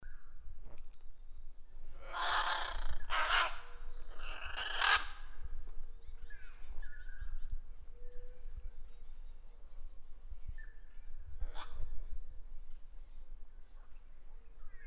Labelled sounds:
Scarlet Macaw (Ara macao)
- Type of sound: call
- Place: Hato Pinero, Laguna Grande, Cojedes, Venezuela
- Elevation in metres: 80
- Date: 2008-01-28 07:30
- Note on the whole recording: Natural vocalizations of a group in deciduous tropical forest. Flew out at end of cut